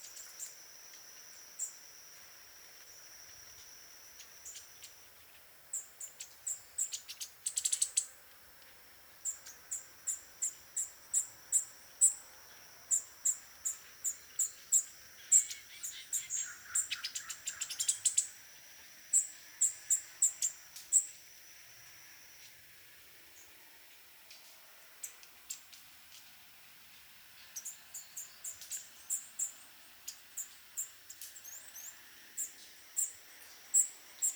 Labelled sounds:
Black-and-white Warbler (Mniotilta varia)
- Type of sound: call